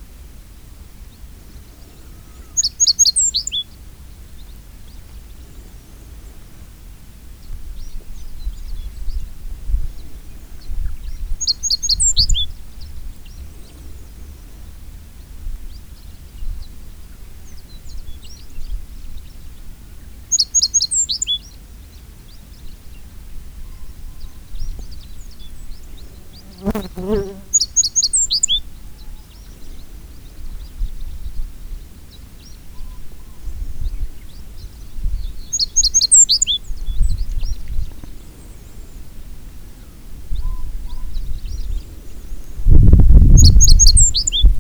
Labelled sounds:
Japanese Reed Bunting (Emberiza yessoensis)
- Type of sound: song